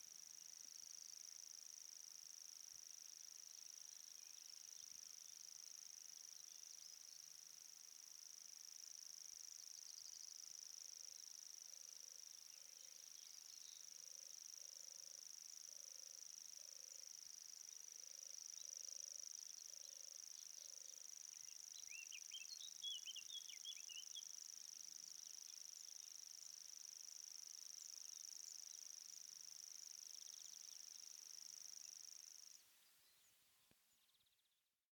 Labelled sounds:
Common Grasshopper Warbler (Locustella naevia)
- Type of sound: song